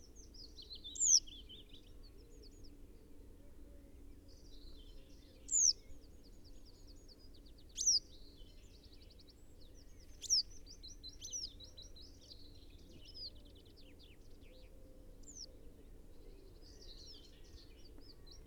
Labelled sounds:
Western Yellow Wagtail (Motacilla flava)